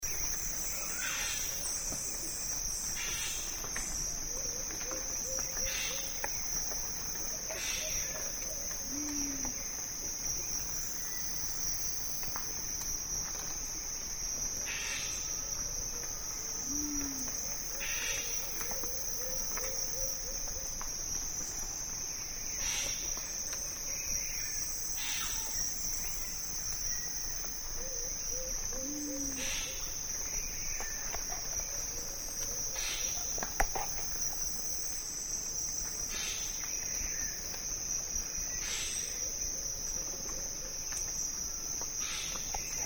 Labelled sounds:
Hair-crested Drongo (Dicrurus hottentottus)